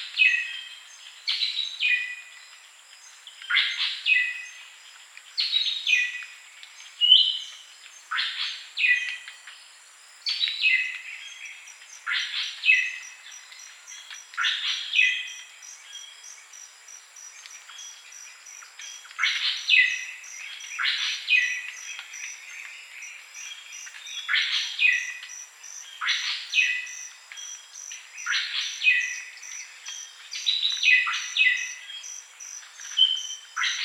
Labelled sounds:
Greater Racket-tailed Drongo (Dicrurus paradiseus)
- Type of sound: call